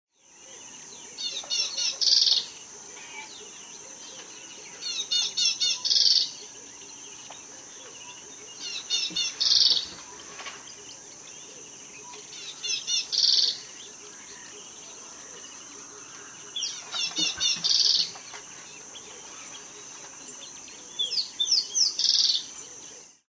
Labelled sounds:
Rattling Cisticola (Cisticola chiniana)
- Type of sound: song
- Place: Nylsvley Nature Reserve, Limpopo, South Africa
- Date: 2013-02-03 06:00